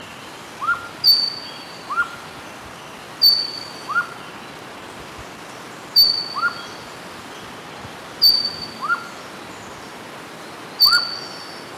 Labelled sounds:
Black-collared Jay (Cyanolyca armillata)
- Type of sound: call
- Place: Dinira National Park, Lara, Venezuela
- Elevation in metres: 2400
- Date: 2000-07-23 07:00
- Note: ID certainty 100%. (Archiv. tape 111 side B track 5 seq. A)